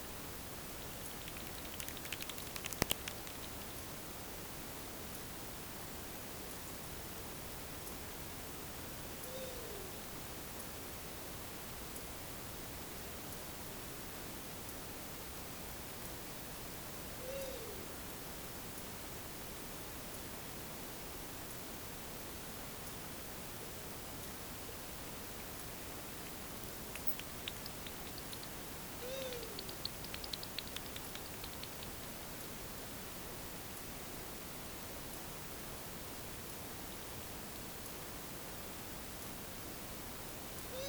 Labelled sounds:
Long-eared Owl (Asio otus)
- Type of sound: song